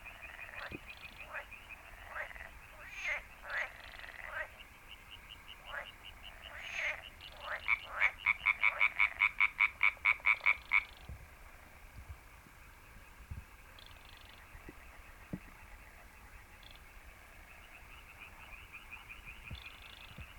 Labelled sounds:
Baillon's Crake (Zapornia pusilla)
- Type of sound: song